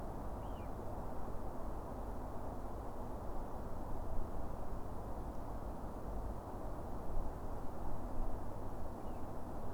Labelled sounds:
Eurasian Wigeon (Mareca penelope)
- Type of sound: nocturnal flight call
- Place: Great Britain (near Huddersfield), West Yorkshire, England, United Kingdom
- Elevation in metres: 150
- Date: 2021-02-16 23:00